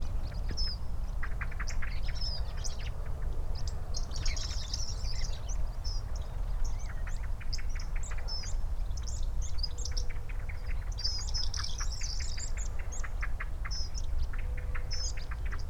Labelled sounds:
Common Blackbird (Turdus merula)
- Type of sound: alarm call, call, flight call
- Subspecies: merula
- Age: adult
- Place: Ryedale District, (near West Lutton), North Yorkshire, England, United Kingdom
- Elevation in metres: 90
- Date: 2019-11-26 09:17
- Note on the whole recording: Blackbird call soundscape ... not filtered ... SASS ... background noise ... birds feeding on hedgerow berries